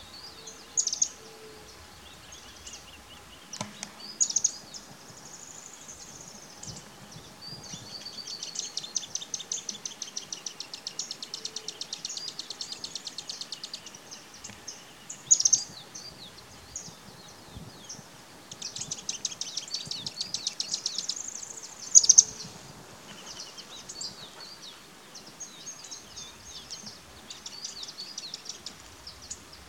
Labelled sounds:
White-crested Tyrannulet (Serpophaga subcristata)